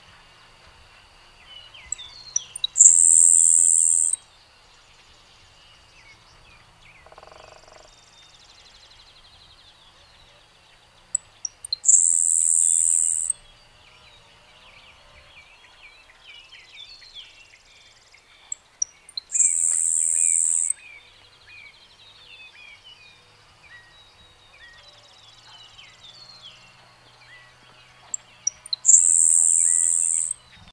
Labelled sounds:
Grasshopper Sparrow (Ammodramus savannarum)
- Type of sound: song